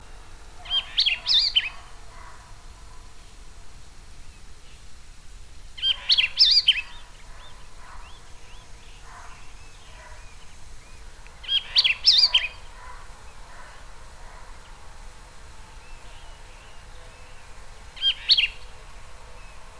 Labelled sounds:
Slaty Vireo (Vireo brevipennis)
- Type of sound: song
- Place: Garbage gulch along Highway 175, Oaxaca, Mexico
- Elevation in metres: 1500
- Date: 2001-03-22 08:00
- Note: ID certainty 100%. (Archiv. tape 126 side A track 30 seq. A)